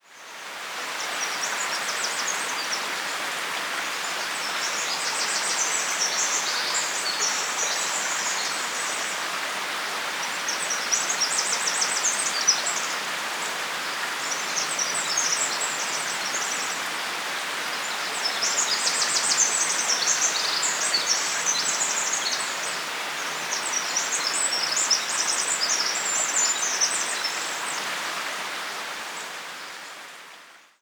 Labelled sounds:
Pacific Wren (Troglodytes pacificus)
- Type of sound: song
- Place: Burleigh Murray State Park, Half Moon Bay, San Mateo County, California, United States
- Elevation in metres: 90
- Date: 2018-02-24 12:59